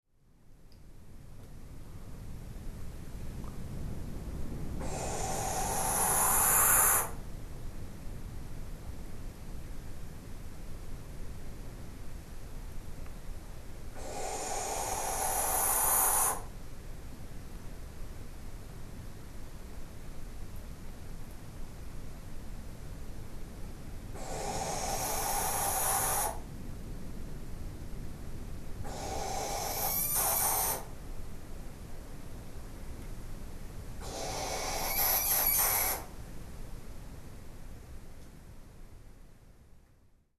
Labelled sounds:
American Barn Owl (Tyto furcata)
- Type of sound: call
- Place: Campo Belo do Sul - Santa Catarina State, Brazil
- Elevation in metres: 1017
- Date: 2011-06-15 23:12
- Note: Alerts by young located in the roof lining